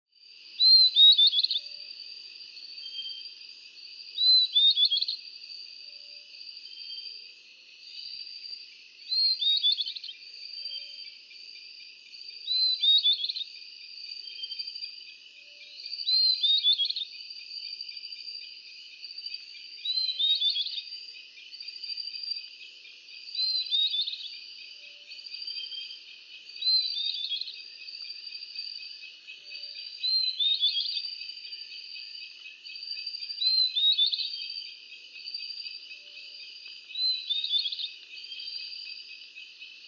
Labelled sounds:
Southern Beardless Tyrannulet (Camptostoma obsoletum)